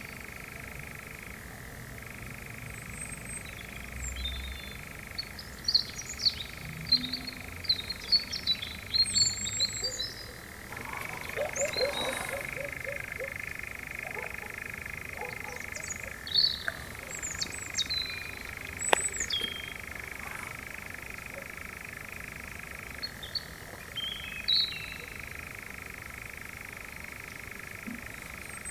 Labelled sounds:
European Nightjar (Caprimulgus europaeus)